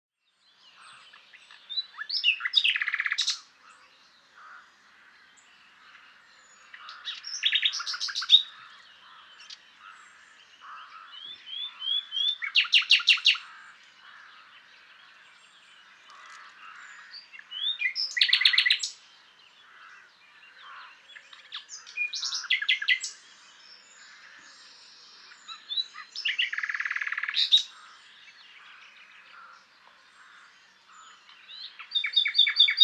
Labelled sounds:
Common Nightingale (Luscinia megarhynchos)
- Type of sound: song
- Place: Villars-les-Dombes, Ain, Rhône-Alpes, France
- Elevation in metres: 280
- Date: 2011-05-21